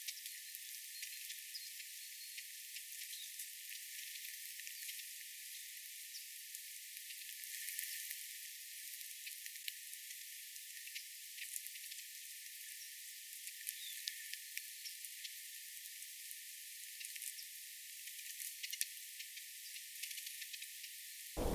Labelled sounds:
Eurasian Siskin (Spinus spinus)